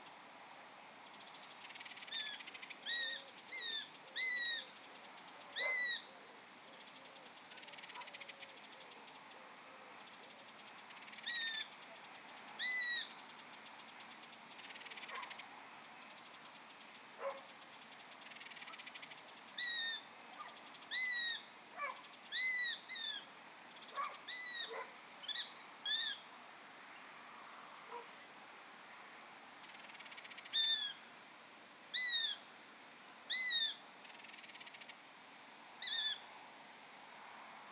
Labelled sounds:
Eurasian Sparrowhawk (Accipiter nisus)
- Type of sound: begging call